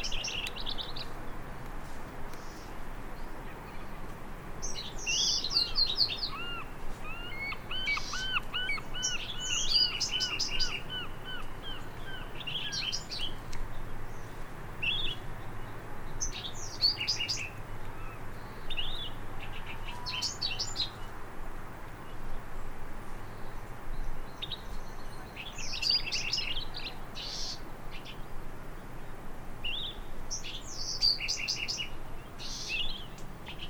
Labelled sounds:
Bewick's Wren (Thryomanes bewickii)